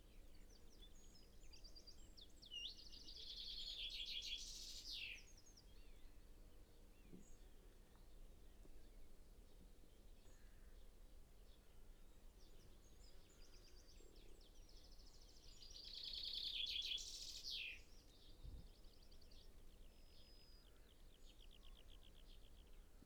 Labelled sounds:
Willow Warbler (Phylloscopus trochilus)
- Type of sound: call
- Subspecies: trochilus
- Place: Ryedale District (near Weaverthorpe), North Yorkshire, England, United Kingdom
- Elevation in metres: 130
- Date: 2023-06-03 06:22